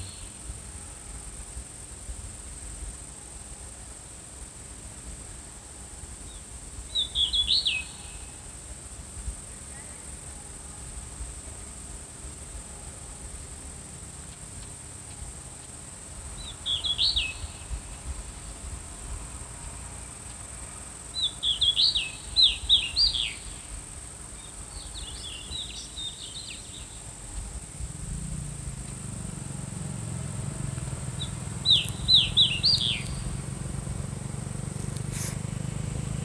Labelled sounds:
Pied Bush Chat (Saxicola caprata)
- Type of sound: song